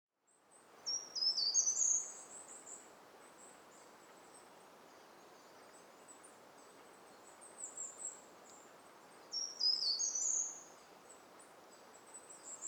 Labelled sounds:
Short-toed Treecreeper (Certhia brachydactyla)
- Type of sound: song
- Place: Sainte-Colombe-sur-Guette, Aude, Occitanie, France
- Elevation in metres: 1200
- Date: 2023-02-19 10:55